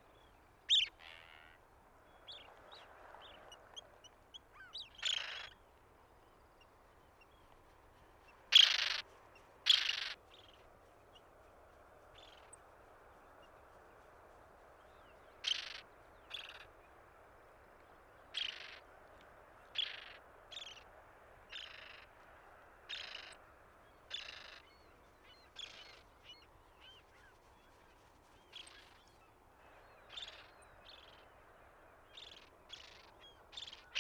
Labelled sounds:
Aleutian Tern (Onychoprion aleuticus)
- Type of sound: call